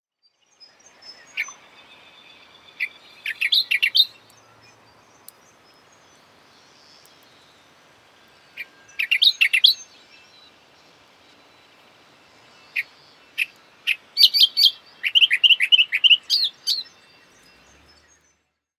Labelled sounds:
Australian Reed Warbler (Acrocephalus australis)
- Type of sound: song
- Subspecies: australis
- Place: Bowral, New South Wales, Australia
- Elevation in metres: 700
- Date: 2015-10-09 11:00